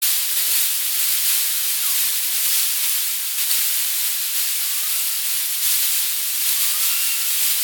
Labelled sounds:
Northern Saw-whet Owl (Aegolius acadicus)
- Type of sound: call
- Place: Sunrise Mt. Rainier National Park, Pierce County, Washington, United States
- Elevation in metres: 1900
- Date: 2015-09-28 22:00
- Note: Amplified and filtered using the High Pass-Radio/Telephone Quality Audio filter in WavePad Sound Editor, free addition- reduced some of the background noise. Habitat: Evergreen conifers and among grassy areas. Three calls first is unique at about 2 secs and two repeated calls at 5 and 7 secs